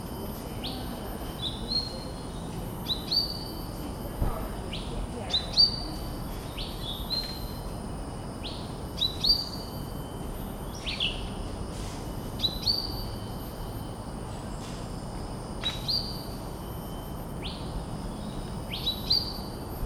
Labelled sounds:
Blue-winged Leafbird (Chloropsis moluccensis)
- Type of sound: song
- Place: Bukit Timah Nature Reserve, Singapore
- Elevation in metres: 50
- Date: 2022-03-11 08:28